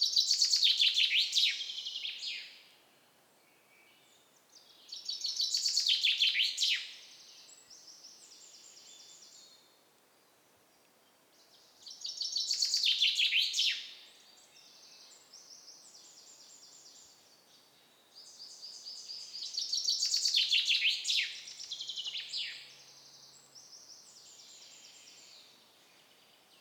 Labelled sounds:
Common Chaffinch (Fringilla coelebs)
- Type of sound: song